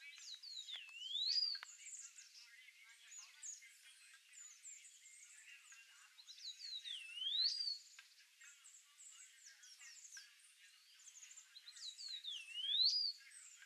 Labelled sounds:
Aberrant Bush Warbler (Horornis flavolivaceus)
- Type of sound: song
- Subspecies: intricatus
- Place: Emei Shan, Sichuan, China
- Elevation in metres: 2700
- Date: 2022-07-24 10:17